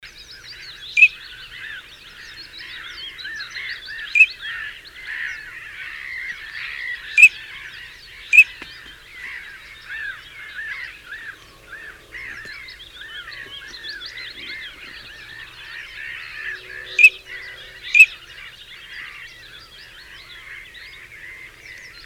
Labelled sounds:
Eurasian Teal (Anas crecca)
- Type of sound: call
- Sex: male
- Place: Haaksbergerveen (near Haaksbergen), Haaksbergen, Overijssel, Netherlands
- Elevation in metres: 40
- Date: 2020-05-06 20:20
- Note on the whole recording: Sitting on the water, somewhat nervously swimming about